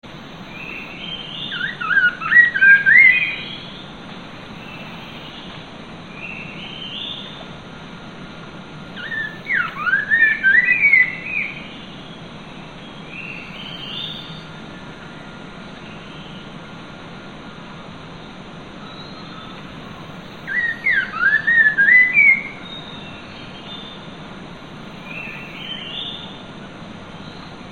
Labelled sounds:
Abbott's Babbler (Malacocincla abbotti)
- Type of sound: song
- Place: Sungai Wain Protection Forest, East Kalimantan, Borneo, Indonesia
- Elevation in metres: 50
- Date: 2005-05-02
- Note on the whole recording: Morning. One of several birds present in mangrove forest near the entrance of the unburned part